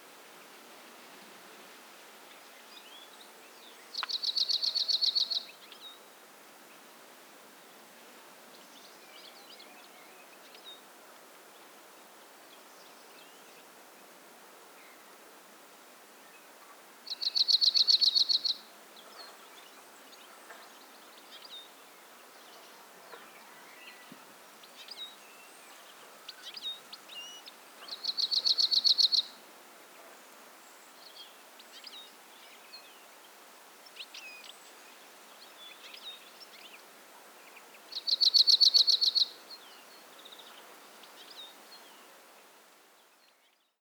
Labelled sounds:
Cirl Bunting (Emberiza cirlus)
- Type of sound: song